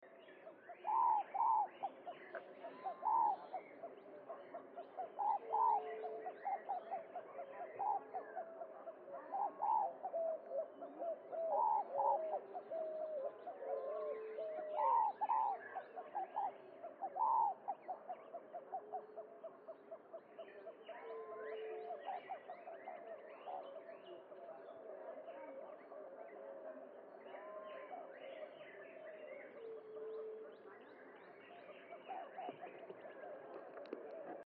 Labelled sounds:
Inca Dove (Columbina inca)
- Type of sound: excited growl song, song
- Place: Parque La Colorada, Álamos, Sonora, Mexico
- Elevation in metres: 400
- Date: 2019-07-26 07:33